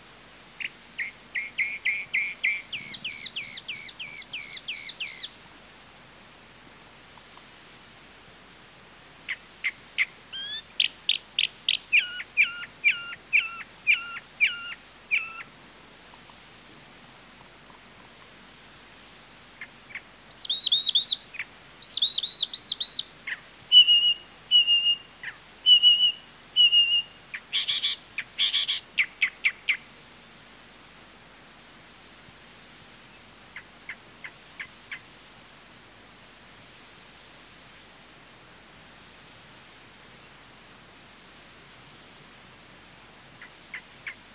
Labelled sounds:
Patagonian Mockingbird (Mimus patagonicus)
- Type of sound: song